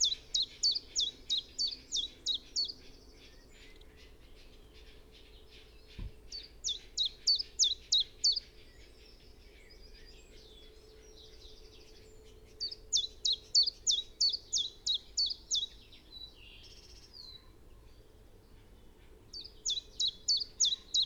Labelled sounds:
Common Chiffchaff (Phylloscopus collybita)
- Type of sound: song